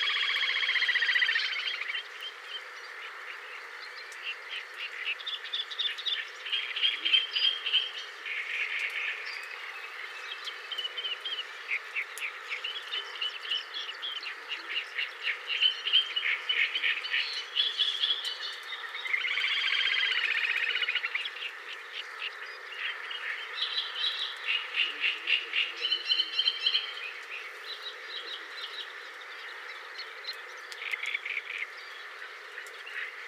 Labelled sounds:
Great Reed Warbler (Acrocephalus arundinaceus)
- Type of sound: song